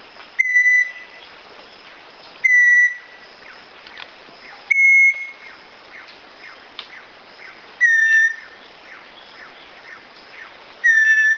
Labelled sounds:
Southern Nightingale-Wren (Microcerculus marginatus)
- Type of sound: song